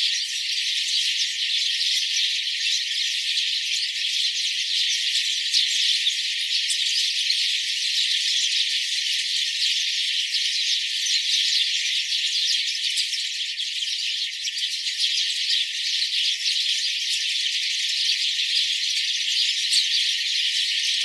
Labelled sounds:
Eurasian Tree Sparrow (Passer montanus)